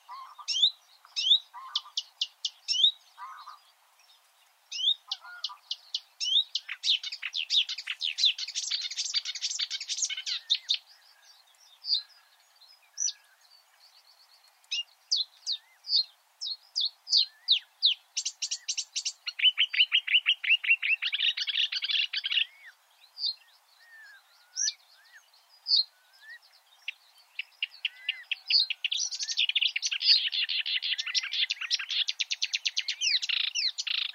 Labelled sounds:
Marsh Warbler (Acrocephalus palustris)
- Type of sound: song